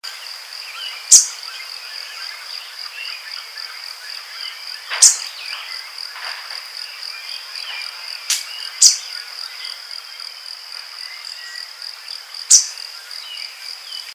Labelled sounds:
Chestnut-capped Warbler (Basileuterus delattrii)
- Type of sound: call
- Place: La Finca Suiza, Fortuna NP, Chiriqui, Panama., Panama
- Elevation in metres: 1500
- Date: 2010-04-15